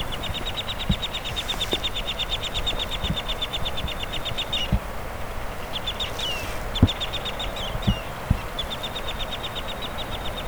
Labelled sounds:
White-chinned Petrel (Procellaria aequinoctialis)